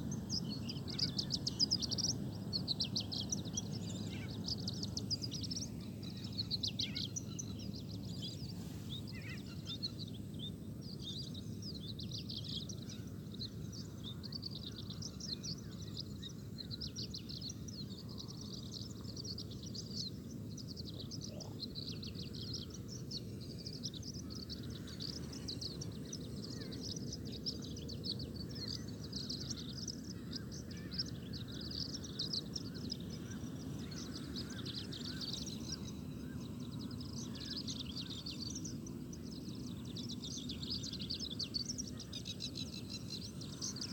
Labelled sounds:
Horsfield's Bush Lark (Mirafra javanica)
- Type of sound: song